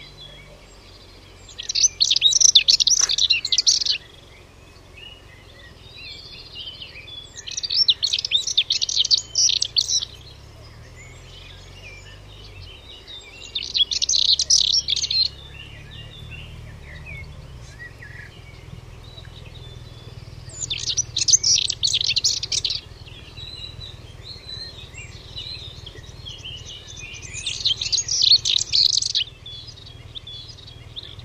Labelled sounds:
Moltoni's Warbler (Curruca subalpina)
- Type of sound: song